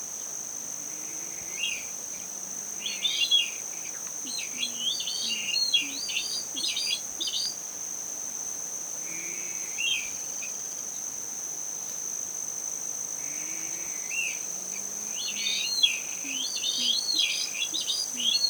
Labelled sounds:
Plumbeous Rail (Pardirallus sanguinolentus)
- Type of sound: Duet, call, song
- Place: Jaguaruna, Santa Catarina, Brazil
- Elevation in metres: 10
- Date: 2016-03-19 07:30